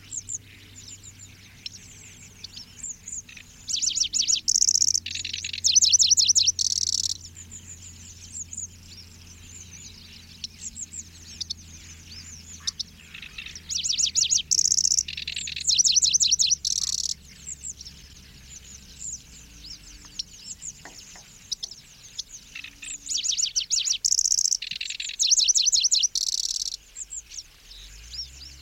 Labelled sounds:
Pallas's Grasshopper Warbler (Helopsaltes certhiola)
- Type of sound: song